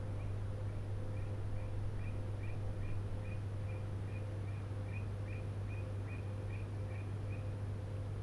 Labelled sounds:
Pied Avocet (Recurvirostra avosetta)
- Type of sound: nocturnal flight call
- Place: Bodegraven, Bodegraven-Reeuwijk, Zuid-Holland, Netherlands
- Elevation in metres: 0
- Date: 2021-07-17 2:56